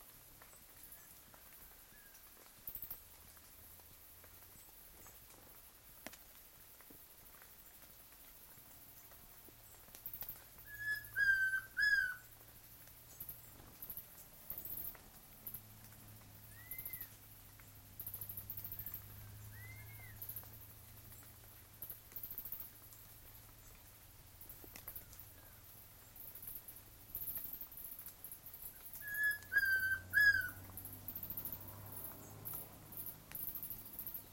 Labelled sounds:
Chestnut-crowned Antpitta (Grallaria ruficapilla)
- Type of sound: song